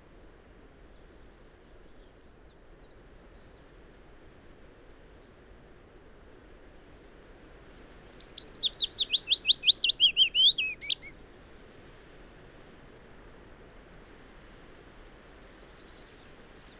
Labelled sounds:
Willow Warbler (Phylloscopus trochilus)
- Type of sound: song